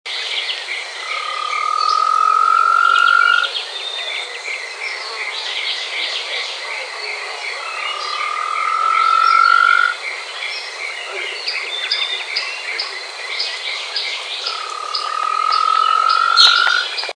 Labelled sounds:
Grauer's Warbler (Graueria vittata)
- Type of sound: song
- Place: Ruhija, Bwindi Impenetrable Forest, Kisoro, Western Region, Uganda
- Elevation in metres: 2400
- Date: 2012-09-10 09:30